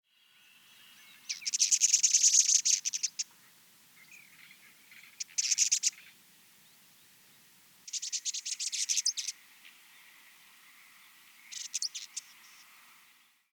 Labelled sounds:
Karoo Scrub Robin (Cercotrichas coryphoeus)
- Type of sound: call
- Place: Langebaan Country Estate, Western Cape, South Africa
- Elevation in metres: 10
- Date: 2017-06-27 07:30